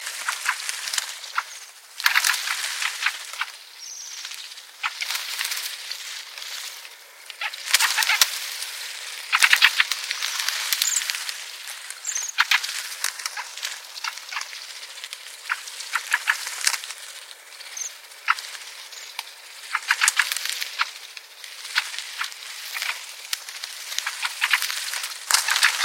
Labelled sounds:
Fieldfare (Turdus pilaris)
- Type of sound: call
- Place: Åsland, Tromsø, Troms, Norway
- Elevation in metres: 10
- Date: 2018-01-07 13:00
- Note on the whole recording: Zoom H5 ME64 in parabola, -8C and clear skies and no wind, recorded in suburb near Tromsø birds feeding on Rowan berries